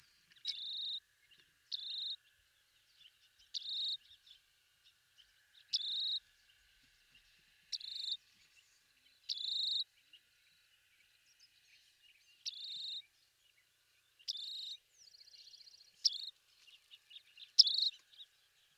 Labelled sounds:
Rock Wren (Salpinctes obsoletus)
- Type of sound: call
- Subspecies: obsoletus
- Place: Teotitlán del Valle, Teotitlán del Valle, Oaxaca, Mexico
- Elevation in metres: 1700
- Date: 2021-02-09 10:00